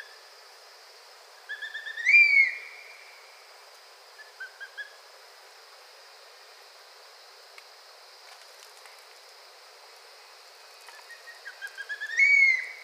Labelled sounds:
Black Hawk-Eagle (Spizaetus tyrannus)
- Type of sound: song